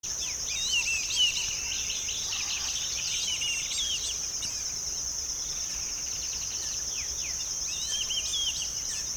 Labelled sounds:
Black-bellied Whistling Duck (Dendrocygna autumnalis)
- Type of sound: call
- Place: Granja Montelindo (Palestina, Caldas), Colombia
- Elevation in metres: 1050
- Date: 2013-01-19 07:43
- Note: a group of 15 individuals in an almost dry pound